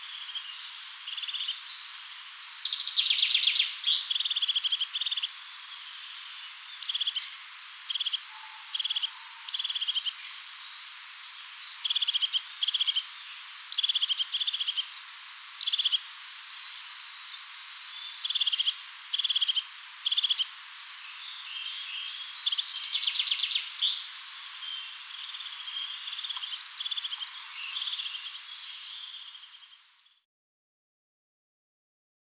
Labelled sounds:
European Crested Tit (Lophophanes cristatus)
- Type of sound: song